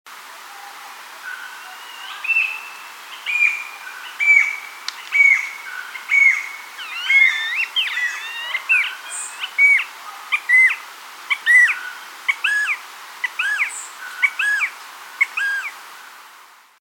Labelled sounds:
White-throated Woodcreeper (Xiphocolaptes albicollis)
- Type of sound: call, song
- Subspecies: albicollis
- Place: Serra dos Orgaos National Park. Teresopolis, Brazil
- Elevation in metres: 1000
- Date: 2002-09-11 13:11